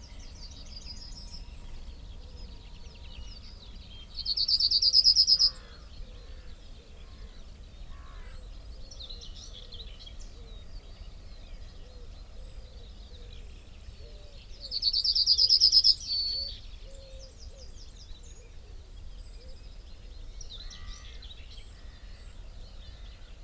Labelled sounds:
Common Whitethroat (Curruca communis)
- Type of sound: song